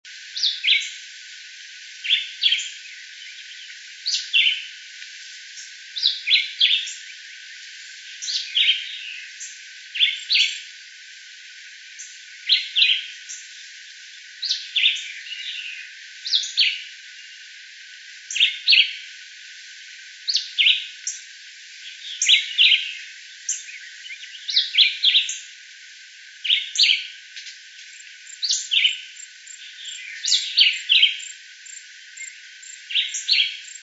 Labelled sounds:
Black-whiskered Vireo (Vireo altiloquus)
- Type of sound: song
- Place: Card Sound Key, Florida, United States
- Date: 1991-04-28